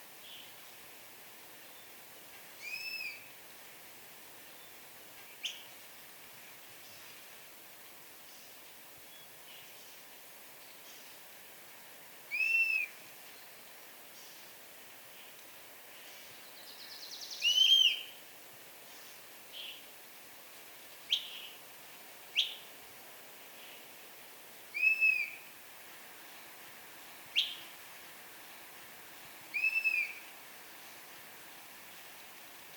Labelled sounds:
Dusky-capped Flycatcher (Myiarchus tuberculifer)
- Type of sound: call